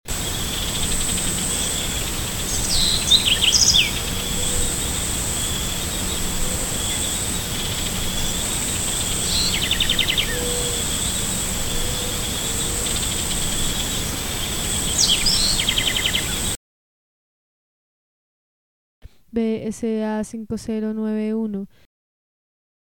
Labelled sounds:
House Wren (Troglodytes aedon)
- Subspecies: aedon
- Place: Isla de Tierra Bomba, Colombia
- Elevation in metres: 100
- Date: 1996-01-08